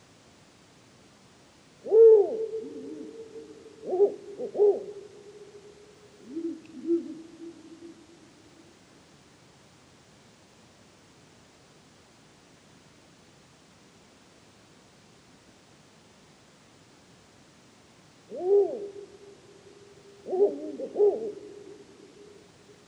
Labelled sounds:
Ural Owl (Strix uralensis)
- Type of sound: song